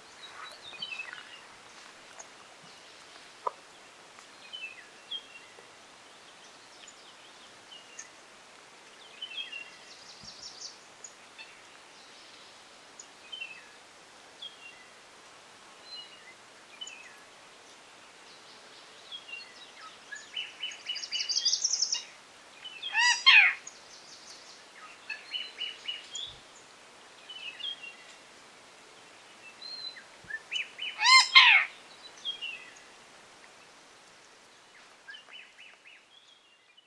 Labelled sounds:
Squirrel Cuckoo (Piaya cayana)
- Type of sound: song